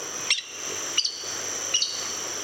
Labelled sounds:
Black-necked Aracari (Pteroglossus aracari)
- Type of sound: call
- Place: Macouria, Arrondissement of Cayenne, French Guiana
- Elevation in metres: 30
- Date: 2023-02-18 09:50